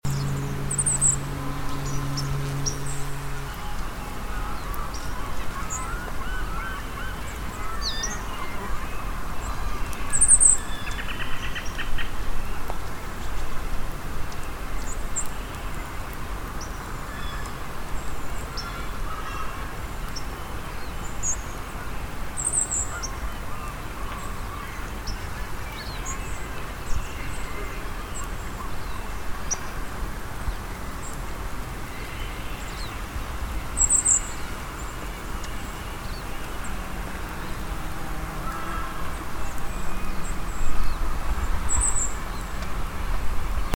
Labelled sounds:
Golden-crowned Kinglet (Regulus satrapa)
- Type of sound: call
- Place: Rocky Point Bird Observatory, Metchosin, Vancouver Island, BC, Canada
- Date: 2012-08-13 09:47